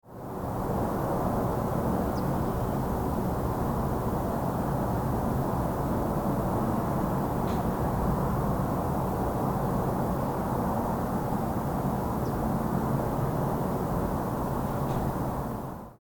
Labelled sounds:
Yellowhammer (Emberiza citrinella)
- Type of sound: nocturnal flight call
- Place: Pihlajamäki, Helsinki, Uusimaa, Finland
- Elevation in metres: 40
- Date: 2019-10-24 01:37